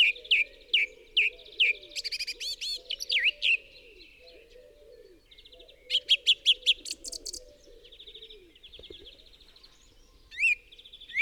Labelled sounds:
Song Thrush (Turdus philomelos)
- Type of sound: song